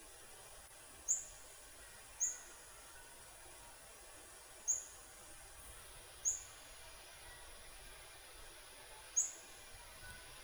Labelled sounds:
Ashy-throated Warbler (Phylloscopus maculipennis)
- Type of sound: call
- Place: Bao Shan Shi, Yun Nan Sheng, China
- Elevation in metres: 1600
- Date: 2023-01-28 11:31